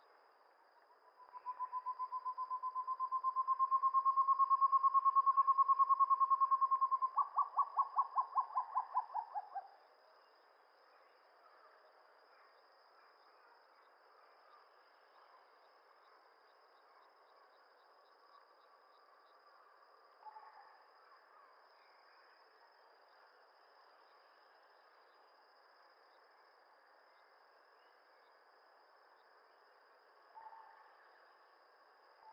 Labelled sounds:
Short-tailed Antthrush (Chamaeza campanisona)
- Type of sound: song